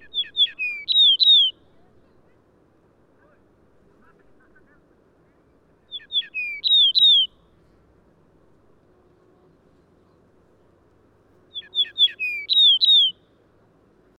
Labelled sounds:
Yellow-breasted Bunting (Emberiza aureola)
- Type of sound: song